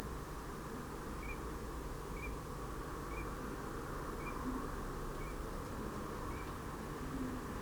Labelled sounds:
Eurasian Teal (Anas crecca)
- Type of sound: nocturnal flight call
- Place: Neu Wulmstorf (Harburg, Niedersachsen), Germany
- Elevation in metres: 10
- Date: 2020-03-31 22:08
- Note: 6 calls, High-pass filter used